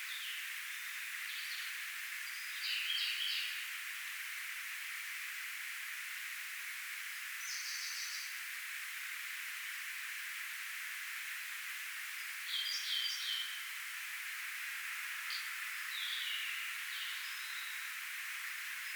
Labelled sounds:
Siberian Blue Robin (Larvivora cyane)
- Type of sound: song